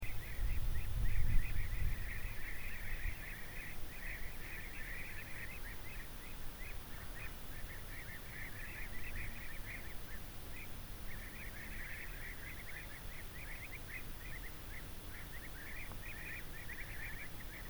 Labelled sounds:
European Bee-eater (Merops apiaster)
- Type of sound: flight call
- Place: Pantelleria, Provincia di Trapani, Sicilia, Italy
- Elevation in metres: 220
- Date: 2019-09-01 20:45